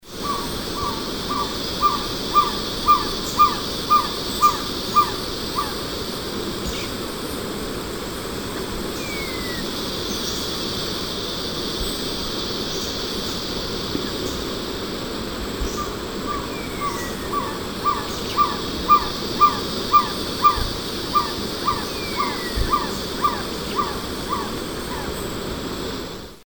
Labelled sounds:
Choco Trogon (Trogon comptus)
- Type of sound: song
- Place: Esmeraldas: 18.5 road km NNW Alto Tambo, Ecuador
- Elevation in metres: 650
- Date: 1991-11-24 9:00